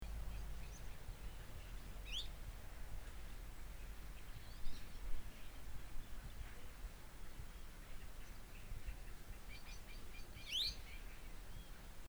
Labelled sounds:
Common Rosefinch (Carpodacus erythrinus)
- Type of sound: call
- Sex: male
- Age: adult
- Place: Quendale, Shetland Islands, Scotland, United Kingdom
- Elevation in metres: 10
- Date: 2021-09-12 10:00
- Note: Two calls from first-summer male (previously heard singing); Blackbird in background